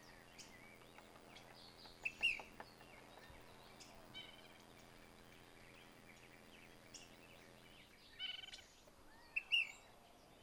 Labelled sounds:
Ash-throated Flycatcher (Myiarchus cinerascens)
- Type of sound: call